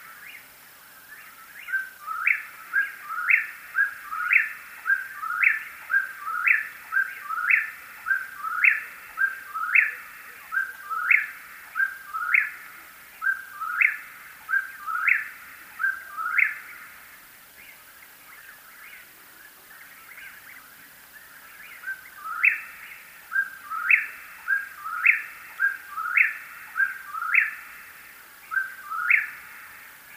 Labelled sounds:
Eastern Whip-poor-will (Antrostomus vociferus)